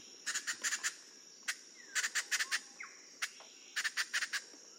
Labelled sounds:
Band-backed Wren (Campylorhynchus zonatus)
- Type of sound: call
- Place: San Francisco, Antioquia (Reserva Río Claro), Colombia
- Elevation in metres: 320
- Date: 2017-01-02 07:00